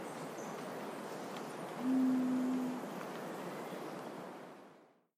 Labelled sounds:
Long-wattled Umbrellabird (Cephalopterus penduliger)
- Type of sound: song
- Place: Un Poco del Choco, Pichincha, Ecuador
- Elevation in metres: 1700
- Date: 2015-02-15 16:00
- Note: at a lekking site